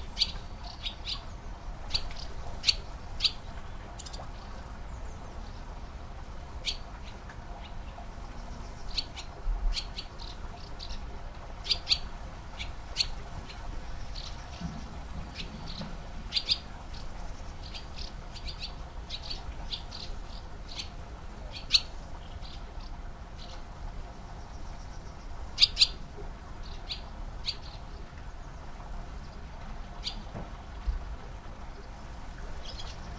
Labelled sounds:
Barn Swallow (Hirundo rustica)